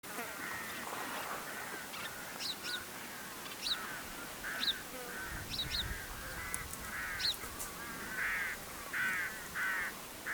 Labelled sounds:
House Sparrow (Passer domesticus)
- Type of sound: call
- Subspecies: bactrianus
- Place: Zhanakorgan District, Kyzylorda Province, Kazakhstan
- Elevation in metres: 360
- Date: 2014-05-02 14:00